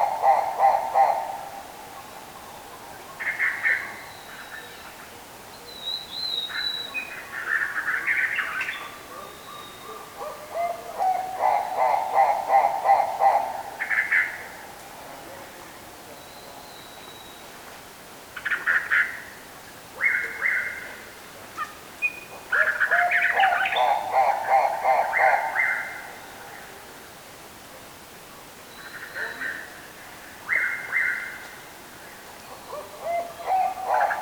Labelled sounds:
Livingstone's Turaco (Tauraco livingstonii)
- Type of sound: song